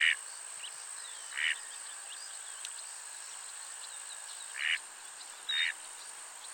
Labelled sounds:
Mexican Duck (Anas diazi)
- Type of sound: call
- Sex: male
- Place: Toluca de Lerdo, Toluca, Estado de México, Mexico
- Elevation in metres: 2700
- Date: 2021-07-12 11:00